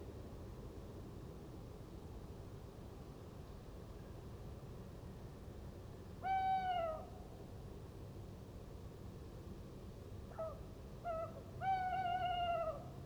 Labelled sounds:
Tawny Owl (Strix aluco)
- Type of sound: song